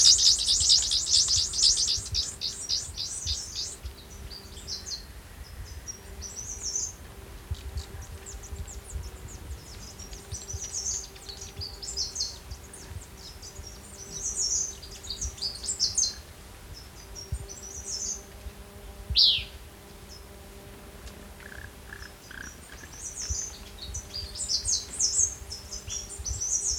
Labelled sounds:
White-lored Warbler (Myiothlypis conspicillata)